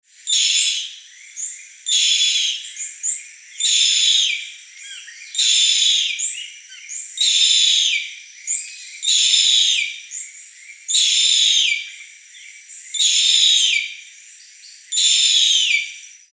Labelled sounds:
Harpy Eagle (Harpia harpyja)
- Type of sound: begging
- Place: Pipeline Road, Colon, Panama
- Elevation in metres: 100
- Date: 2005-06-02
- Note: juv. calling for adult. This bird is one that has been released by the Peregrine Fund as part of their captive breeding program